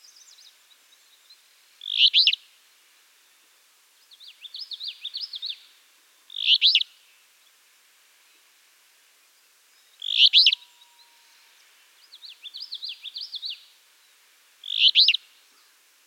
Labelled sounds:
Alder Flycatcher (Empidonax alnorum)
- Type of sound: song